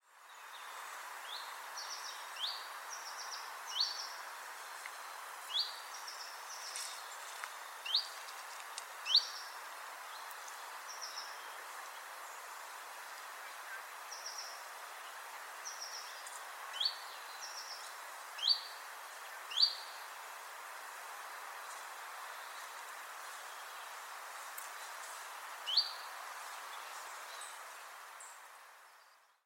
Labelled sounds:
Common Chiffchaff (Phylloscopus collybita)
- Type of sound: call
- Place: Estuário do Âncora, Caminha, Viana do Castelo, Portugal
- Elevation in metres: 0
- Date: 2023-02-18 17:40